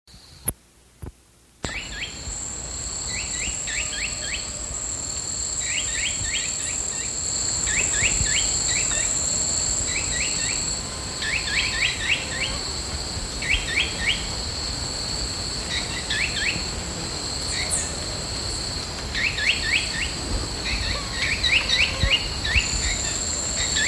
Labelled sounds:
Dwarf Tyrant-Manakin (Tyranneutes stolzmanni)
- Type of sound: call
- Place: Heath River Wildlife Center, Rio Heath, La Paz, Bolivia
- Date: 2005-06-05 10:19